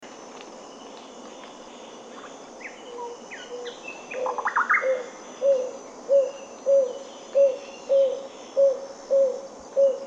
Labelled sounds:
Narina Trogon (Apaloderma narina)
- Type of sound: song
- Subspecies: narina
- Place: Mokwazi Forest, nr Chibaka, Nkhata Bay, Northern Region, Malawi
- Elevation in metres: 600
- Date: 2015-12-03 09:01
- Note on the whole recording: Same individual as XC364952, XC364962, XC364964